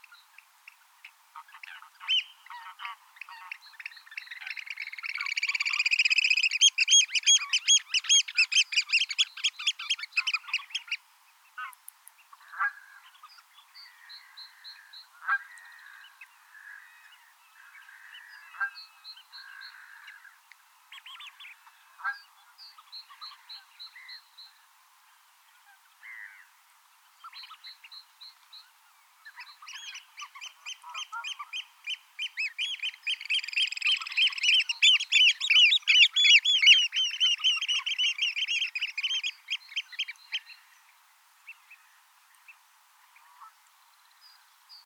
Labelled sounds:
Eurasian Oystercatcher (Haematopus ostralegus)